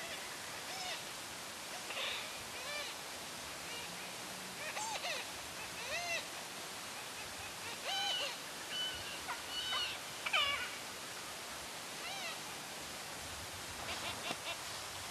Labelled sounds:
Magellanic Woodpecker (Campephilus magellanicus)